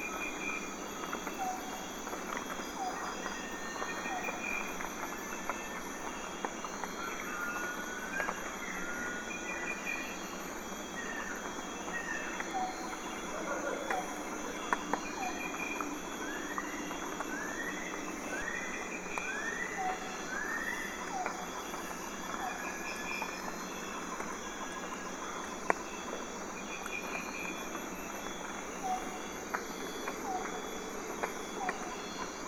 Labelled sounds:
Amazonian Antpitta (Hylopezus berlepschi)
- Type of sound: song